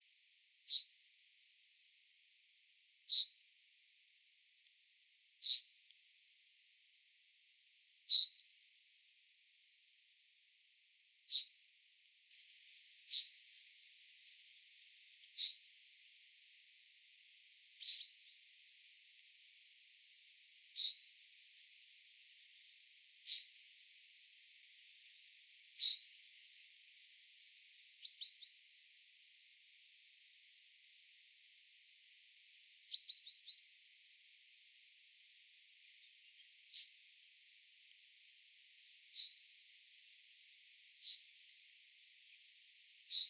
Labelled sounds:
Yellowhammer (Emberiza citrinella)
- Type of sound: call
- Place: Augsburg, Siebentischwald, Schiessplatzheide, Germany
- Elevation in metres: 500
- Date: 2013-08-04 08:00